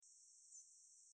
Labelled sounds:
Savannah Sparrow (Passerculus sandwichensis)
- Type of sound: nocturnal flight call
- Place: United States Caroline New York Nocturnal Flight Call Recording Station, United States
- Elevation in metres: 1400
- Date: 2012-03-18